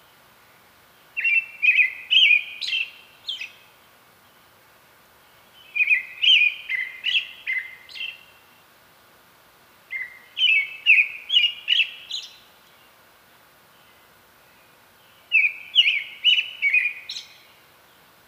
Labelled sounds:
American Robin (Turdus migratorius)
- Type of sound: dawn song